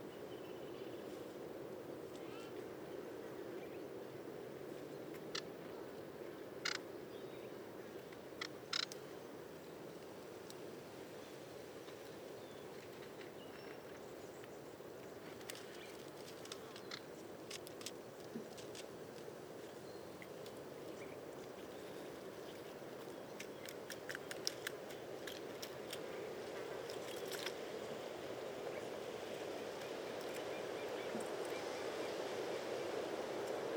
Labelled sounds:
Wrentit (Chamaea fasciata)